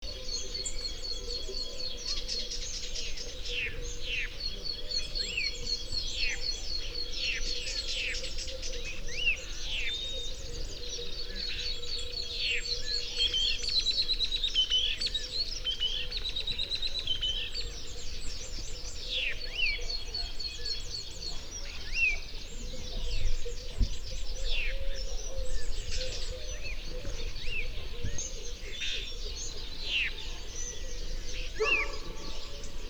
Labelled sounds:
Spotless Starling (Sturnus unicolor)
- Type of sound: song
- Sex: female
- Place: Tierra de Trujillo (near Trujillo), Cáceres, Extremadura, Spain
- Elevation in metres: 550
- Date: 2012-03-26 07:30